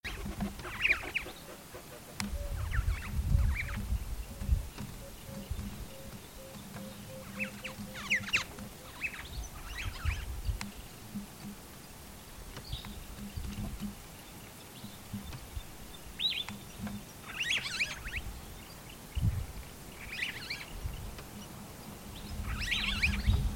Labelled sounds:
Cape Starling (Lamprotornis nitens)
- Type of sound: call
- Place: Grahamstown, Western District, Eastern Cape, South Africa
- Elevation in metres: 320
- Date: 2016-01-09 07:30
- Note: A small flock of these birds were calling from Acacia thicket in summer